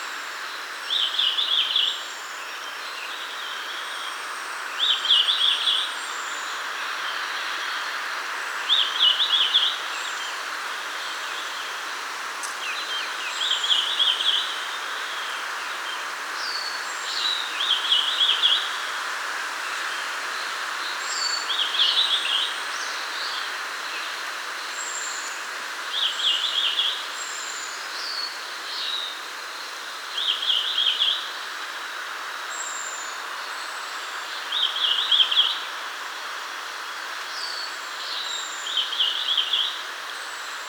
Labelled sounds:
White-browed Bush Robin (Tarsiger indicus)
- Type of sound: song
- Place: Guanwu, Taiwan
- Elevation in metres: 2200
- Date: 2020-06-11 06:30